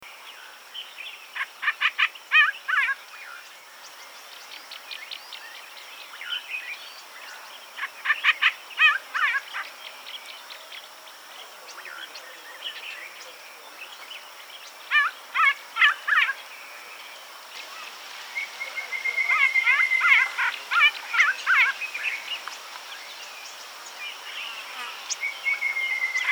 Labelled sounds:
Yellow-bellied Greenbul (Chlorocichla flaviventris)
- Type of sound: song
- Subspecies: occidentalis
- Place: Lake Manyara NP various locations, Babati, Arusha Region, Tanzania
- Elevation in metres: 1000
- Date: 2017-11-01 11:32